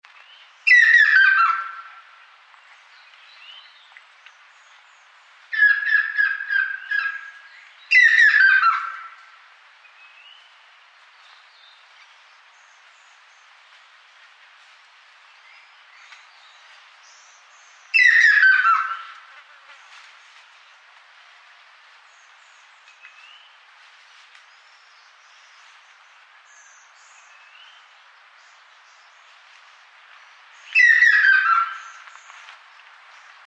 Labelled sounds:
Giant Coua (Coua gigas)
- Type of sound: song
- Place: Zombitse NP, Toliara Prov., Madagascar
- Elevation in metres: 800
- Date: 2011-11-09 9:05